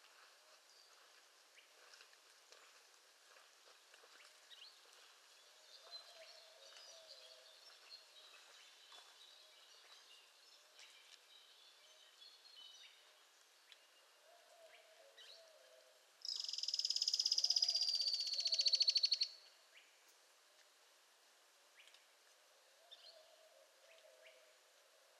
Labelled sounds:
White-striped Woodcreeper (Lepidocolaptes leucogaster)
- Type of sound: song